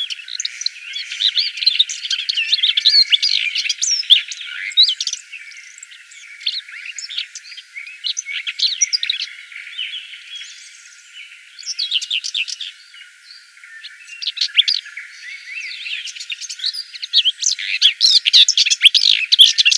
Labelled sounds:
Common Whitethroat (Curruca communis)
- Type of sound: song